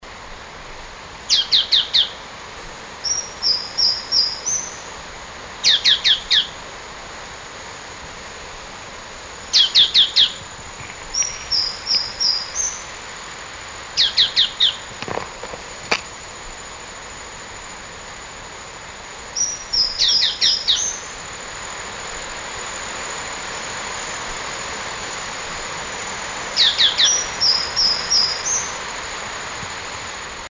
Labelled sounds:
Esmeraldas Antbird (Sipia nigricauda)
- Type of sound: song
- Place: Esmeraldas: El Placer, Ecuador
- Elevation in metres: 670
- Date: 1984-07-08